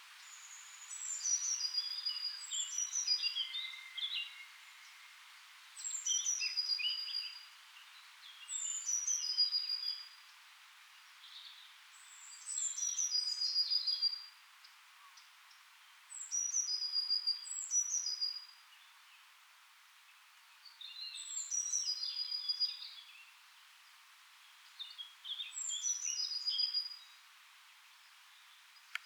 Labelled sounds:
Eurasian Blue Tit (Cyanistes caeruleus)
- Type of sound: song
- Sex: male
- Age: adult
- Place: Aalst, Oost-Vlaanderen, Vlaanderen, Belgium
- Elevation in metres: 30
- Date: 2020-05-09 13:50